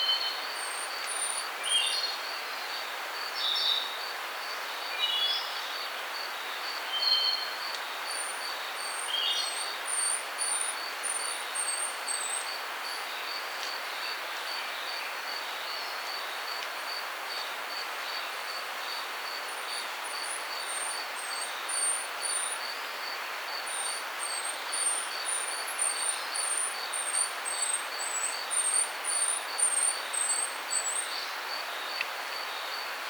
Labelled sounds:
Olive-striped Flycatcher (Mionectes olivaceus)
- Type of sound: song